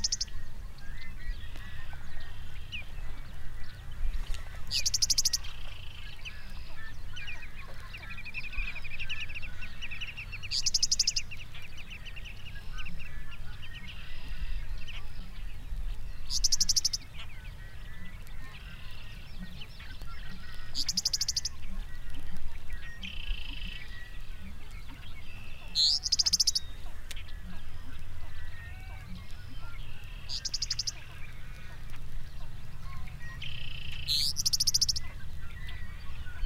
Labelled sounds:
Eastern Meadowlark (Sturnella magna)
- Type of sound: call